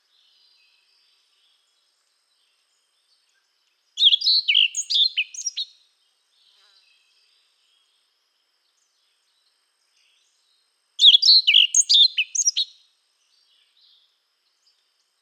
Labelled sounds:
Orange-billed Nightingale-Thrush (Catharus aurantiirostris)
- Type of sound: song